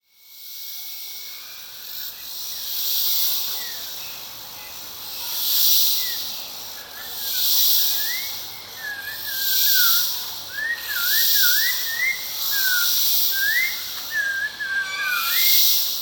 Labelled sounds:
Audubon's Oriole (Icterus graduacauda)
- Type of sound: song
- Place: Xalapa Enríquez, Xalapa, Veracruz, Mexico
- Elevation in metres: 1400
- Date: 2016-08-05 20:00
- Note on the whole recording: A lot of noise by cicadas in the background. Near to Parque El Haya, periurban area. Code: ELHAYA2988Icterus_graduacauda